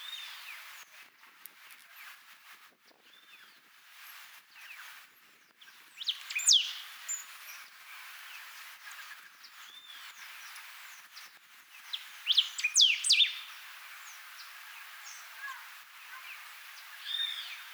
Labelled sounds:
Golden-billed Saltator (Saltator aurantiirostris)
- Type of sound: song